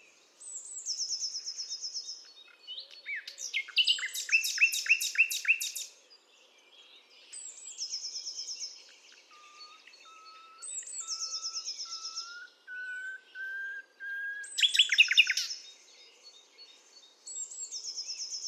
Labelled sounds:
Common Nightingale (Luscinia megarhynchos)
- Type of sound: song